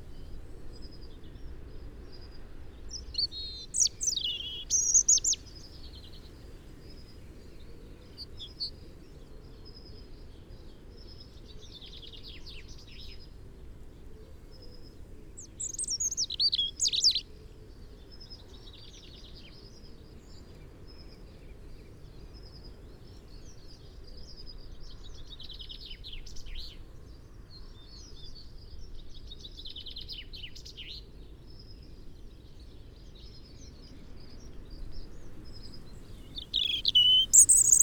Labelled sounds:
European Robin (Erithacus rubecula)
- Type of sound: song